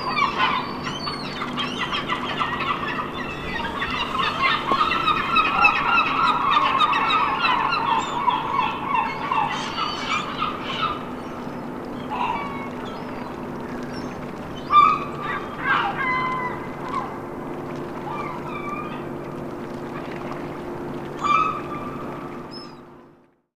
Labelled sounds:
European Herring Gull (Larus argentatus)
- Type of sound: call